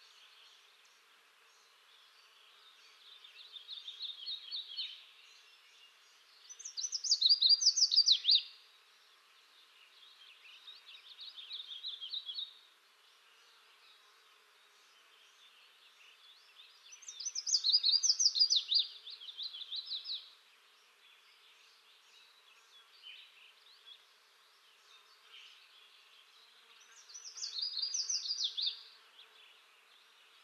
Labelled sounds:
Red-faced Warbler (Cardellina rubrifrons)
- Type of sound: song